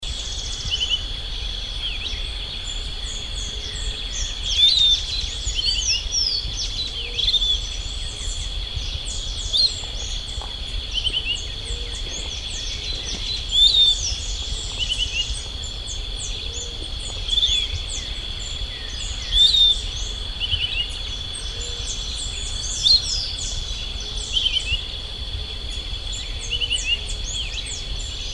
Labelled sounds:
Piratic Flycatcher (Legatus leucophaius)
- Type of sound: song
- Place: Salta: La Misión, Argentina
- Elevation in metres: 1270
- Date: 2022-01-03 06:39